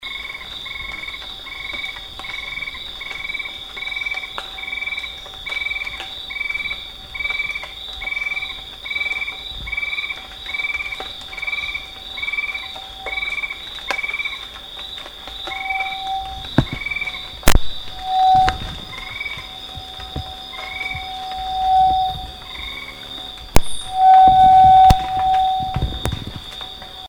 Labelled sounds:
Tatama Tapaculo (Scytalopus alvarezlopezi)
- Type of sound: song
- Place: Parque Natural Tatama, Colombia
- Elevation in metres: 1800
- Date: 2013-03-27 14:00